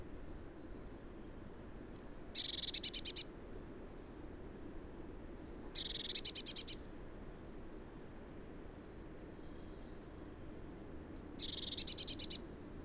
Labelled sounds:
Eurasian Blue Tit (Cyanistes caeruleus)
- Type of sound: call
- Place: Dervaig, Argyll and Bute, Scotland, United Kingdom
- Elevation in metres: 10
- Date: 2015-04-15 07:13
- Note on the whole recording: Blue tit calls ... not filtered ... parabolic